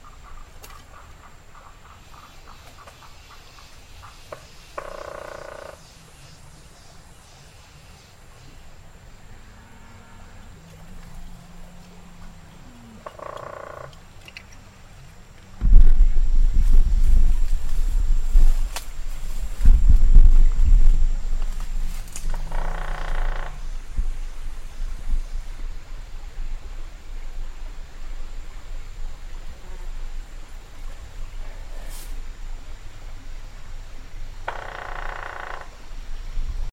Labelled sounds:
Kaempfer's Woodpecker (Celeus obrieni)
- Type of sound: Song and Drumming